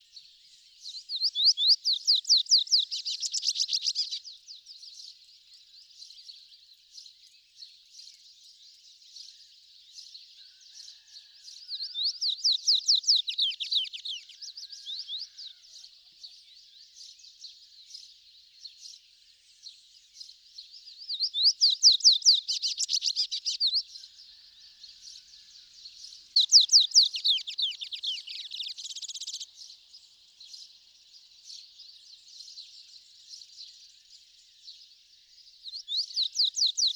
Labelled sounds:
Cinnamon-rumped Seedeater (Sporophila torqueola)
- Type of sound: imitation, song
- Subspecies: torqueola
- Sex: male
- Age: adult
- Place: MX - Oaxaca - SAn Agustin Etla viejo camino a San Pablo, Mexico
- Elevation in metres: 1700
- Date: 2020-07-16 06:30
- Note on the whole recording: Wildtronics mono amplified, Tascam DR05. Normalized -10db, aufilter in low frequency. include mimicry of Social Flycatcher and possibly White-throated Towhee and Lesser Goldfinch